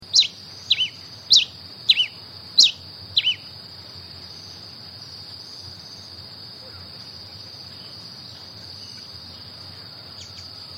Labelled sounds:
Red Pileated Finch (Coryphospingus cucullatus)
- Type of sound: song
- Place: El Tunal, near Río Pilaya, Tarija, Bolivia
- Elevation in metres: 1600
- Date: 1992-03-13
- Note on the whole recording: Not seen.Just after dawn